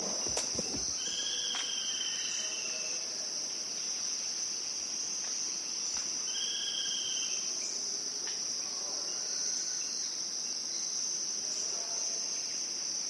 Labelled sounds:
Cinnamon-banded Kingfisher (Todiramphus australasia)
- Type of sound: call
- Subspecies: australasia
- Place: Ochalafai, Bauro, Lautem, East Timor
- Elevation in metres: 380
- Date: 2005-08-29 08:30
- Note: Evergreen swamp forest